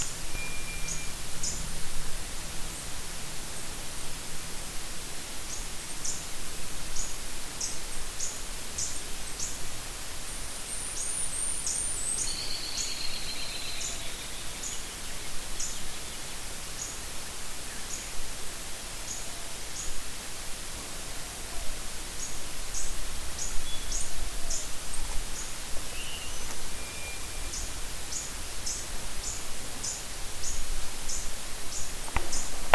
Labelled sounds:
Buffy Tuftedcheek (Pseudocolaptes lawrencii)
- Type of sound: call
- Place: Provedencia Road, Costa Rica
- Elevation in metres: 3000
- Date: 2018-03-05 12:30